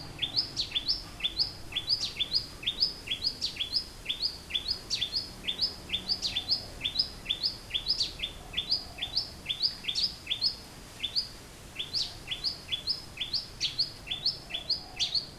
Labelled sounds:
Common Tailorbird (Orthotomus sutorius)
- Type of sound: song